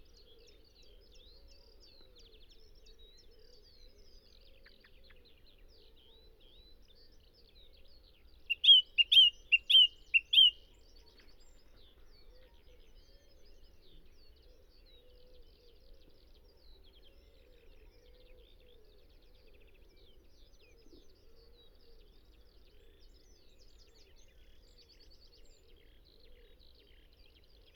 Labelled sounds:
Song Thrush (Turdus philomelos)
- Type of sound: song